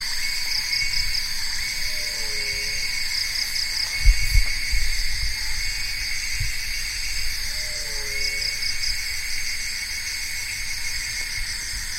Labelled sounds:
Bonaparte's Nightjar (Caprimulgus concretus)
- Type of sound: song
- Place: Hutan, Lampung Timur, Lampung, Indonesia
- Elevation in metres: 30
- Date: 2013-02-02 18:00